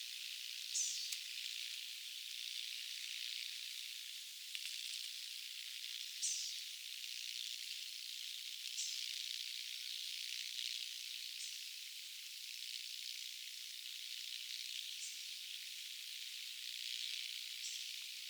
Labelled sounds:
Blue-grey Gnatcatcher (Polioptila caerulea)
- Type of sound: call
- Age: adult
- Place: Mount Byrant, Klamath County, Oregon, United States
- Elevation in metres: 1500
- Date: 2022-06-02 12:40
- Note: High tension transmission line background noise